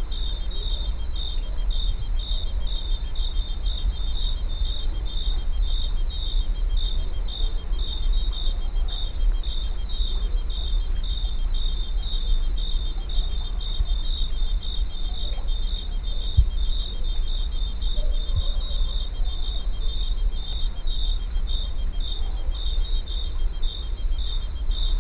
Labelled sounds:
Pauraque (Nyctidromus albicollis)
- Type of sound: song